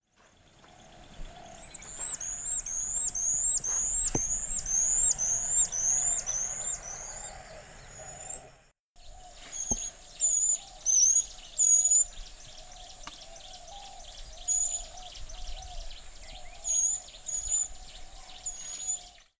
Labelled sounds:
Jerdon's Bush Lark (Mirafra affinis)
- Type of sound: song
- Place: Udawalawa National Park, Sri Lanka
- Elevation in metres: 100
- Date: 2018-12-18 17:00